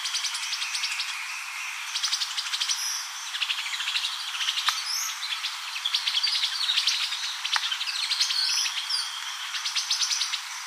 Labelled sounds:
Olive-green Tanager (Orthogonys chloricterus)
- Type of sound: call